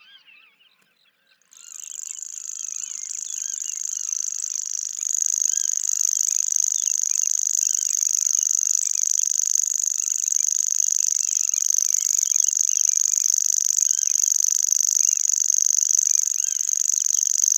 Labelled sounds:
Common Grasshopper Warbler (Locustella naevia)
- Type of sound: song